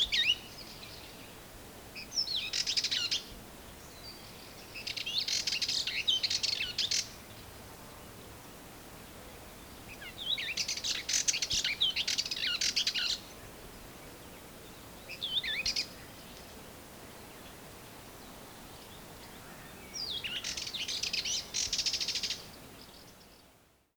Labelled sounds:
Sardinian Warbler (Curruca melanocephala)
- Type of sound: song